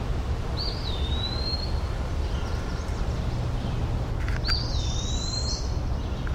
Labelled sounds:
Eastern Wood Pewee (Contopus virens)
- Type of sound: song
- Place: Ile Sainte-Hélène, Canada
- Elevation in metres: 10
- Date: 2015-05-25 09:00